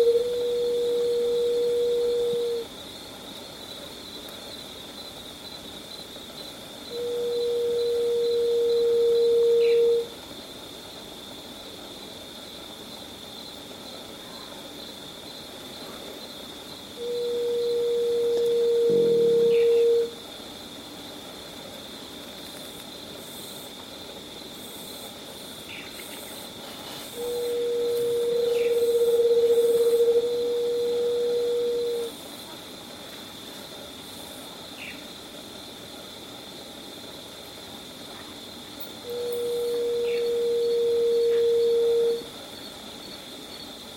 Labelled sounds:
Buff-spotted Flufftail (Sarothrura elegans)
- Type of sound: call